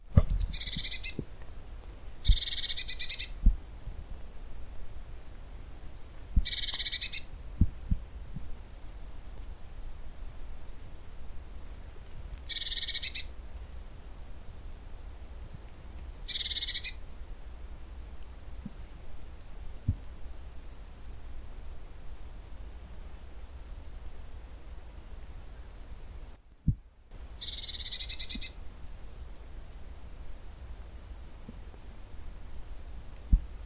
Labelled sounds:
Eurasian Blue Tit (Cyanistes caeruleus)
- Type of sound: call
- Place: Uppsala, Uppsala län, Sweden
- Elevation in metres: 10
- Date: 2020-12-01 13:30